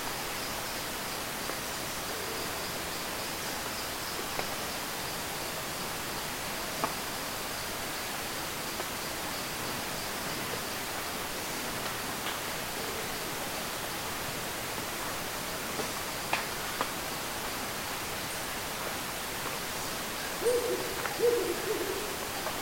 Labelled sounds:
African Wood Owl (Strix woodfordii)
- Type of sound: call